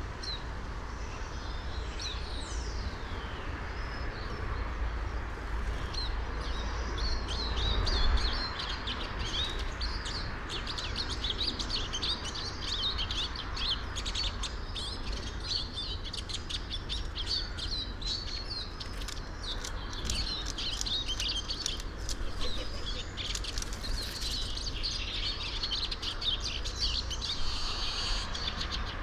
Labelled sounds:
Eurasian Siskin (Spinus spinus)
- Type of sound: song